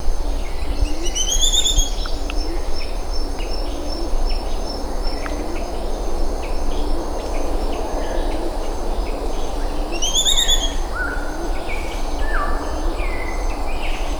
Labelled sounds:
Schlegel's Asity (Philepitta schlegeli)
- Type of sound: call
- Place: Ampijoroa Station, Ankarafonsika NP, Mahajanga Prov., Madagascar
- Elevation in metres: 70
- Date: 2020-12-20 16:15